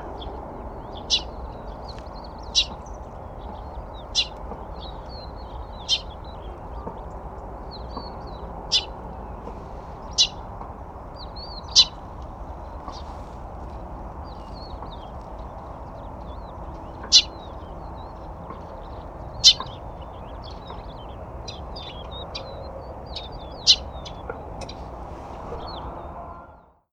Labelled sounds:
Eurasian Tree Sparrow (Passer montanus)
- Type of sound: call